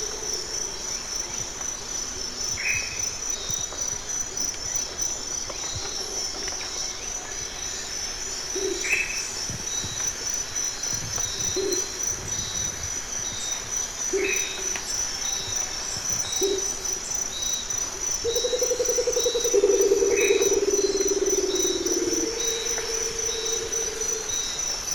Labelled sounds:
Rufous Motmot (Baryphthengus martii)
- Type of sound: call